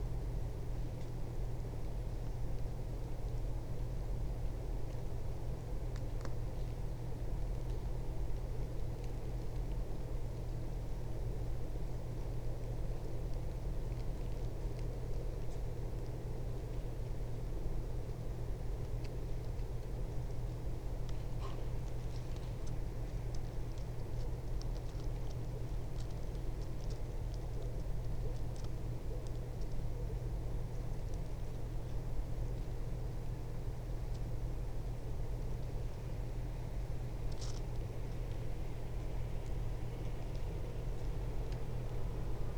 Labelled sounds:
Ural Owl (Strix uralensis)
- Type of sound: song